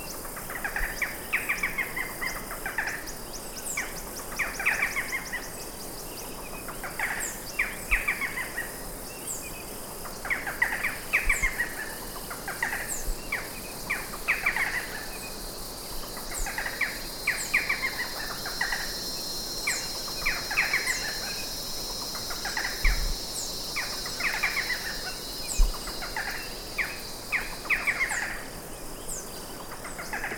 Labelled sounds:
Barred Forest Falcon (Micrastur ruficollis)
- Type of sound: duet